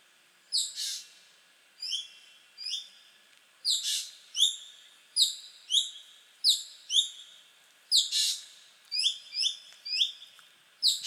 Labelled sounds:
Hair-crested Drongo (Dicrurus hottentottus)
- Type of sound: song